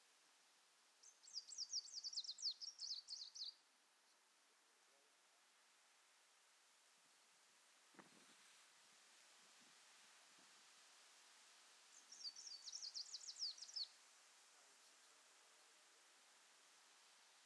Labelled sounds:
Greenish Warbler (Phylloscopus trochiloides)
- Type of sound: song
- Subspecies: viridanus
- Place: Turton Golf Club, Blackburn with Darwen, England, United Kingdom
- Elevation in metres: 240
- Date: 2013-06-13 17:00